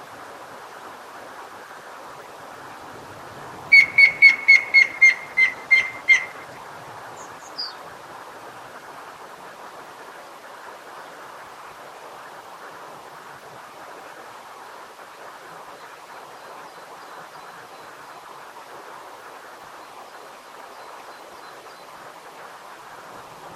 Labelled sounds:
Grey-headed Woodpecker (Picus canus)
- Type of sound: call